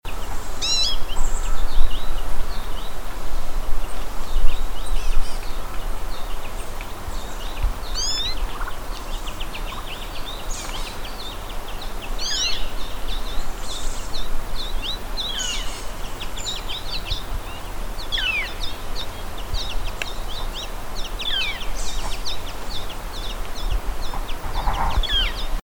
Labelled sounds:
American Goldfinch (Spinus tristis)
- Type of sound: includes juveniles Recorded on a Marantz PMD661 recorder using a Sennheiser ME66 microphone. playback-used:no